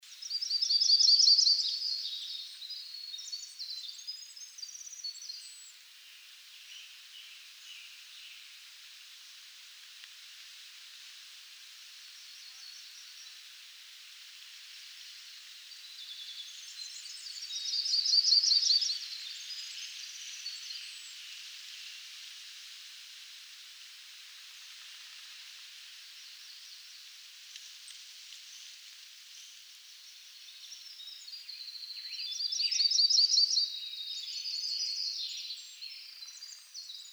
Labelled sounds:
Myrtle Warbler (Setophaga coronata)
- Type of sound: song
- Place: Beatton Provincial Park, British Columbia, Canada
- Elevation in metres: 700
- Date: 2014-06-18 04:58
- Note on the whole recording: Second recording of Individual No 1